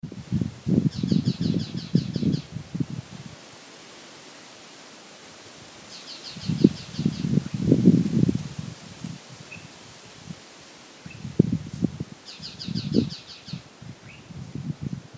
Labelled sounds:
Cozumel Vireo (Vireo bairdi)
- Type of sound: call
- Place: San Gervasio, Cozumel, Quintana Roo, Mexico
- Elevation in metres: 10
- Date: 2017-12-12 10:19